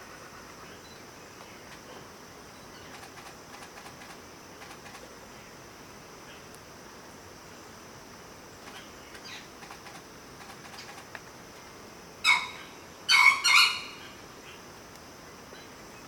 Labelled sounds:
Sri Lanka Junglefowl (Gallus lafayettii)
- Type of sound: call